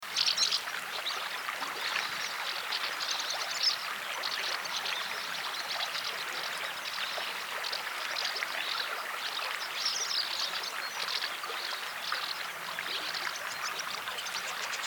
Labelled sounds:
Siberian House Martin (Delichon lagopodum)
- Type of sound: call, flight call
- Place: Barig, on route, Ulziit, Bayankhongor, Mongolia
- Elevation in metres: 2100
- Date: 2017-05-31 10:46